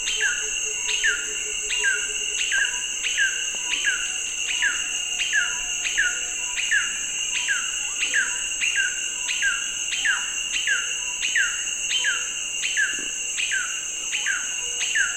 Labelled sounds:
Grey-headed Bristlebill (Bleda canicapillus)
- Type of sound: call
- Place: Ankasa NP Ghana, Ghana
- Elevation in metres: 40
- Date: 2018-02-07 09:00